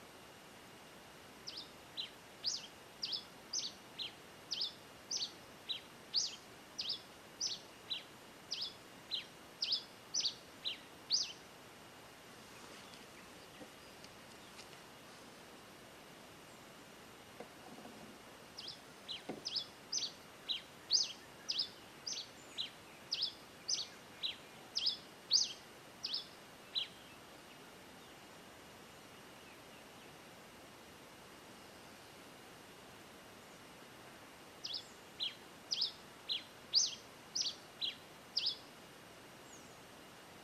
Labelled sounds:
Grey Pileated Finch (Coryphospingus pileatus)
- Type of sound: song
- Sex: male
- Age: adult
- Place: Santa Rita do Novo Destino, Goiás, Chácara Jayrson, Brazil
- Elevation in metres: 500
- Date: 2024-03-09 6:48
- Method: in the hand